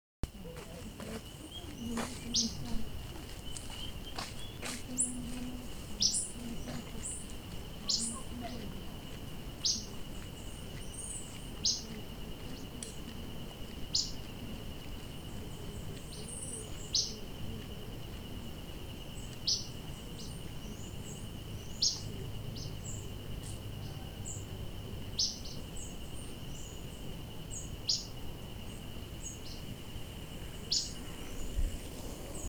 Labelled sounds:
Acadian Flycatcher (Empidonax virescens)
- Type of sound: song
- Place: Ibague, Tolima, Colombia
- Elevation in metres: 1700
- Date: 2021-12-08 11:00